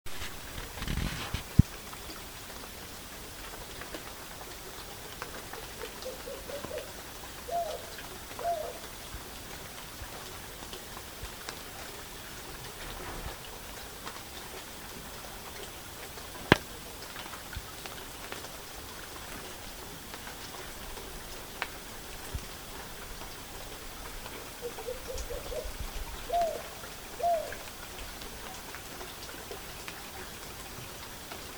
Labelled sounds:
Rufous-banded Owl (Strix albitarsis)
- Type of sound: song
- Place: La Calera, Inspección Mundo Nuevo, Colombia
- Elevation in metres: 2900
- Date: 2010-05-12 19:00